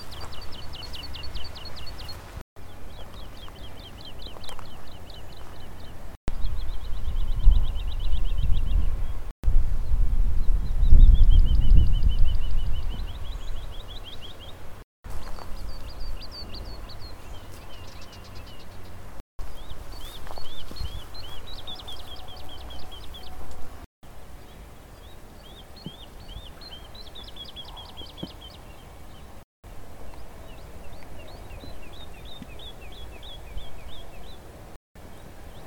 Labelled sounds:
Woodlark (Lullula arborea)
- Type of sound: song